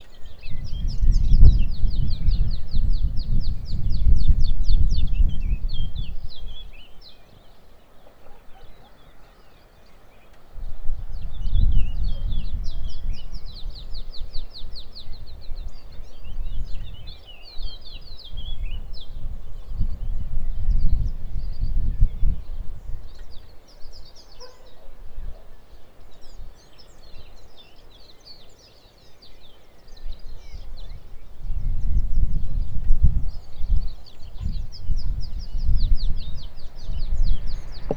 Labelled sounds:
Atlantic Canary (Serinus canaria)
- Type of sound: song
- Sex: male
- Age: adult
- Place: MH68A_2, São Bartolomeu de Regatos, Angra do Heroísmo, Portugal
- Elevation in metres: 200
- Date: 2023-06-22 10:32